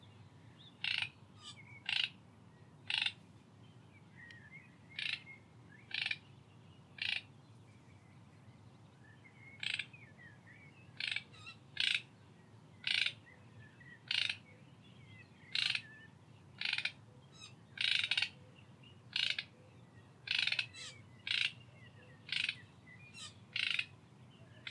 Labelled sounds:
Great Reed Warbler (Acrocephalus arundinaceus)
- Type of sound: alarm call, call
- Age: adult, juvenile
- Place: Oder-Spree (near Spreenhagen), Brandenburg, Germany
- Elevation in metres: 40
- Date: 2021-07-04 04:39